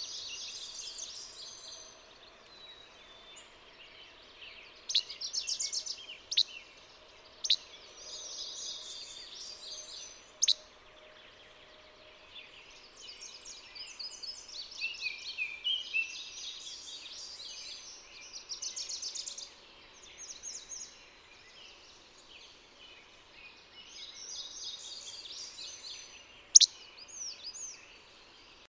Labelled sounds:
Least Flycatcher (Empidonax minimus)
- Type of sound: song